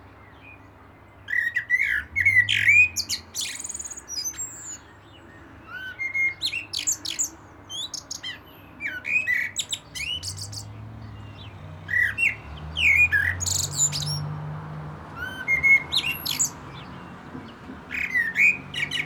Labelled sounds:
Common Blackbird (Turdus merula)
- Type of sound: song